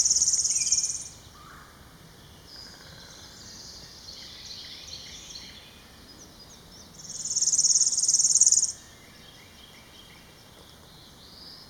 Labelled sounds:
Worm-eating Warbler (Helmitheros vermivorum)
- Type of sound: song